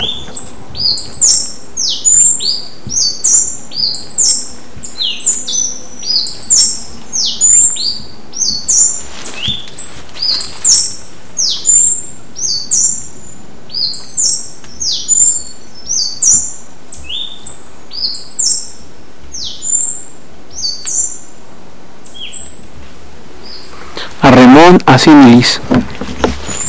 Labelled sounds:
Grey-browed Brushfinch (Arremon assimilis)
- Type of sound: song
- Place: Belmira, Antioquia, Colombia
- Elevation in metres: 2700
- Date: 2021-07-15 16:00